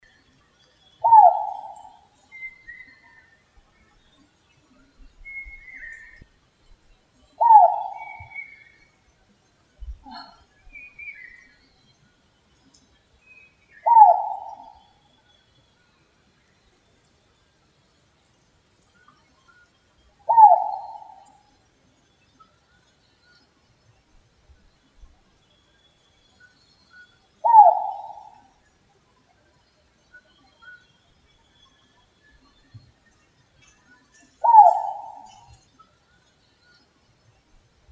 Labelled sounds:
Collared Scops Owl (Otus lettia)
- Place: Lamti, Trongsa, Bhutan
- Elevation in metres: 1100
- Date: 2020-05-07 22:00